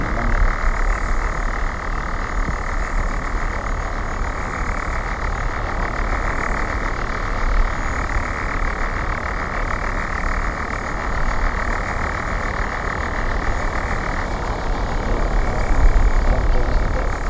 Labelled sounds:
Long-tailed Nightjar (Caprimulgus climacurus)
- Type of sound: song
- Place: Kotu Beach, Gambia
- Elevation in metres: 2
- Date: 1995-11-18